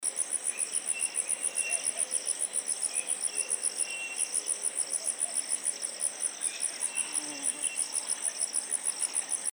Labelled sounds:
Orange-breasted Bushshrike (Chlorophoneus sulfureopectus)
- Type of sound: song
- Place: Wassadougou, Tambacounda, Tambacounda, Senegal
- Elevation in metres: 20
- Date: 2017-11-17 13:30
- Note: I'm curious if anyone can ID the 3-note whistle. I'm sure I heard it while listening to recordings from the area but I can't seem to find it again